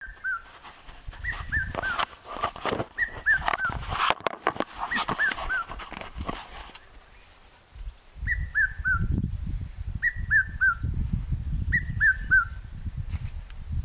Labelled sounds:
Red-chested Cuckoo (Cuculus solitarius)
- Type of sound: call
- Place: Hwiti Mountain, Haernertsburg, Limpopo, South Africa
- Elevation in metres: 1800
- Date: 2021-11-29 10:00